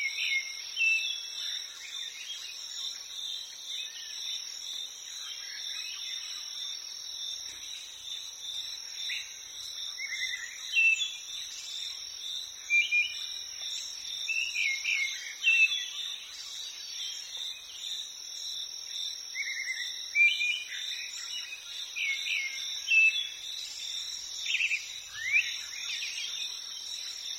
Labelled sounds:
White-throated Thrush (Turdus assimilis)
- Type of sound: song